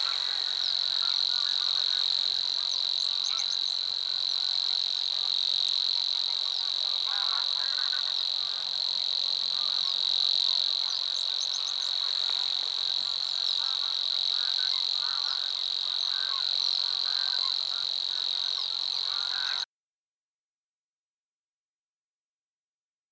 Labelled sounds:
Savi's Warbler (Locustella luscinioides)
- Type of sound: song